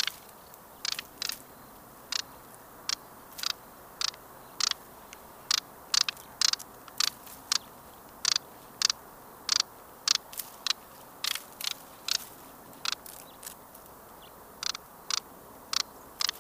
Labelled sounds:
Wrentit (Chamaea fasciata)
- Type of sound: call